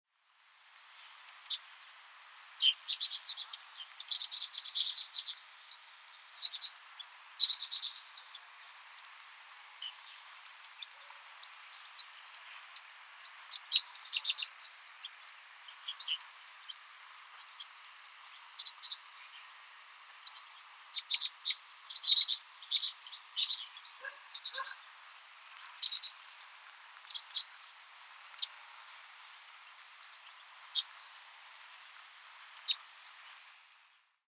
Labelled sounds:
Vinous-throated Parrotbill (Sinosuthora webbiana)
- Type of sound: call
- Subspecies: webbiana
- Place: Cape Nanhui, China
- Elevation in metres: 0
- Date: 2020-09-27 10:00